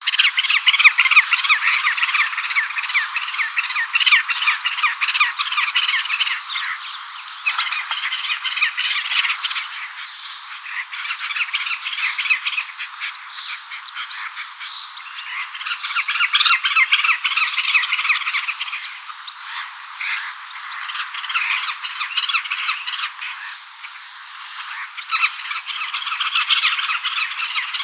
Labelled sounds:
Great Spotted Cuckoo (Clamator glandarius)
- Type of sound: call, song
- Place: Guzargues, Hérault, Occitanie, France
- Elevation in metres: 160
- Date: 2017-04-04 08:00